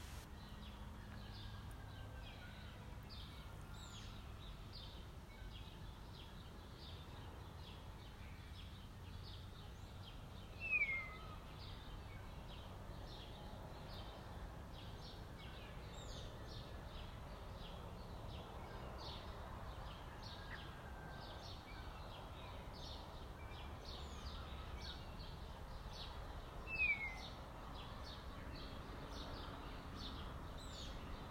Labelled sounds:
Rufous-backed Thrush (Turdus rufopalliatus)
- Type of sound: call
- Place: Ajijic, Chapala, Jalisco, Mexico
- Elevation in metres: 1500
- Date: 2019-02-18 06:30
- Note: These whistles of the Rufous-backed Robin (2 in this clip) were often the first bird vocalizations in the morning, followed shortly by the Social flycatchers, and the last of the evening. Recorded with iPhone Voice Memos and converted to mp3. No modification to recording